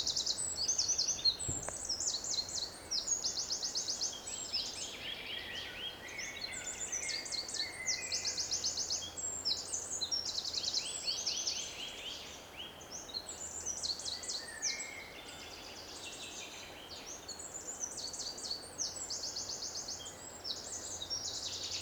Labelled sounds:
Eurasian Wren (Troglodytes troglodytes)
- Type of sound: song